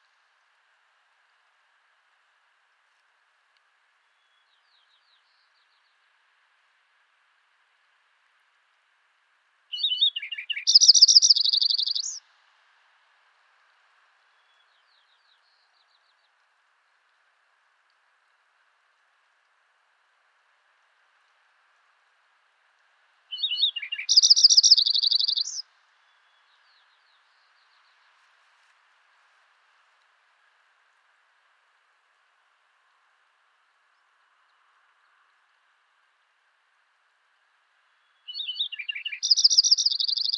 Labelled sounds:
Lincoln's Sparrow (Melospiza lincolnii)
- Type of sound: song